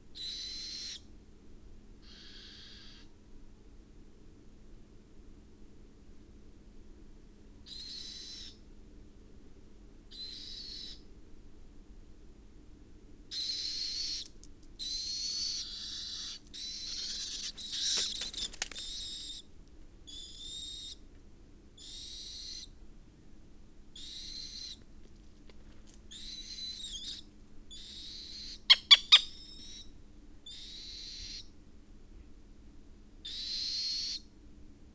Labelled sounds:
Little Owl (Athene noctua)
- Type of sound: call